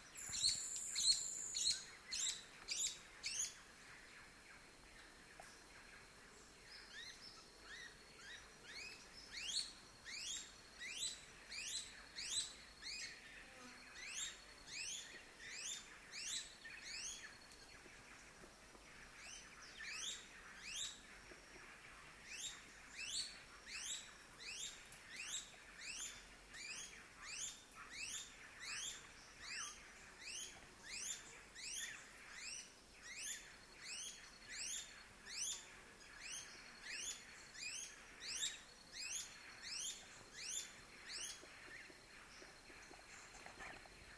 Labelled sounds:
Olivaceous Woodcreeper (Sittasomus griseicapillus)
- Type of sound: alarm call, call, song
- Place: Parque Provincial Cruce Caballero, San Pedro, Misiones, Argentina
- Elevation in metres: 615
- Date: 2012-05-17 16:50